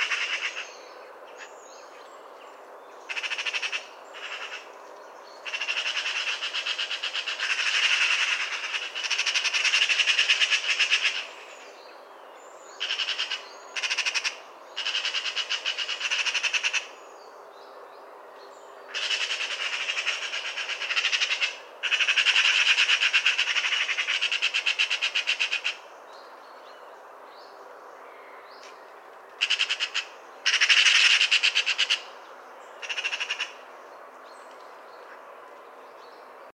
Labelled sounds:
Eurasian Magpie (Pica pica)
- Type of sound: call